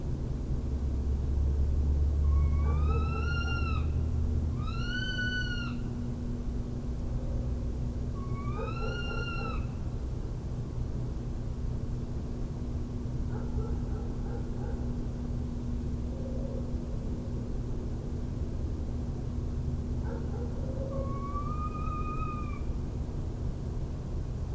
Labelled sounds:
Northern Saw-whet Owl (Aegolius acadicus)
- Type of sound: call
- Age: adult
- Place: Cavan-Monaghan (near Millbrook), Peterborough County, Ontario, Canada
- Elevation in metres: 240
- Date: 2021-11-24 01:30
- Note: Series of 4 "wails". remote (unattended) NFC monitoring station on outskirts of small town (Millbrook). NSWO(s) present from late fall through winter